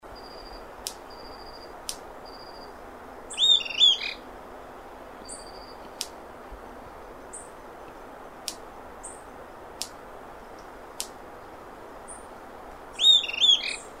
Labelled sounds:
Southern Antpipit (Corythopis delalandi)
- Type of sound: song
- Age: adult
- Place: Córrego Bebedouro, Patrocínio, Minas Gerais state, Brazil
- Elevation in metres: 1000
- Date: 2021-06-03 15:30